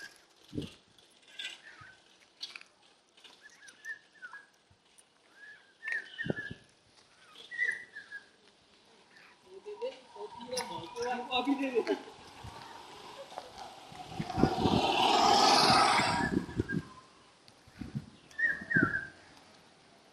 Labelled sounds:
Common Hawk-Cuckoo (Hierococcyx varius)